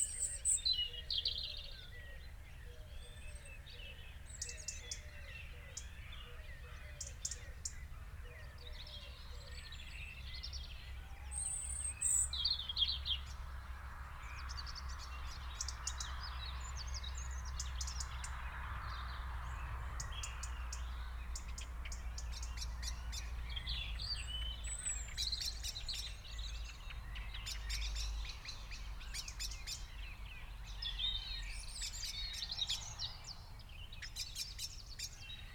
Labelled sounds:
European Robin (Erithacus rubecula)